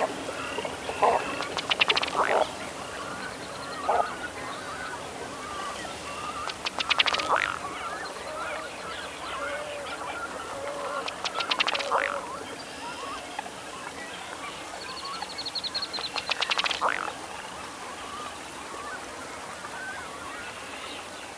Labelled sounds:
Ruddy Duck (Oxyura jamaicensis)
- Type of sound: call